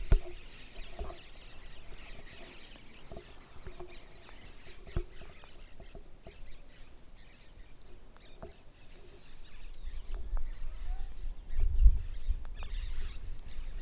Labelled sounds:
Flame-winged Parakeet (Pyrrhura calliptera)
- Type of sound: flight call, song
- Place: Vereda Fraylejonal, La Calera, Cundinamarca, Colombia
- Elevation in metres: 3100
- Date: 2016-08-01 09:00
- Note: A flock of approximately 10 individuals was detected on a small patch of Andean cloud forest near to Chingaza National park. Andean forest is highly fragmented and the forest patch is surrounded by an agricultural matrix composed of potato and onion cultures. Recording distance was aprox 50 meters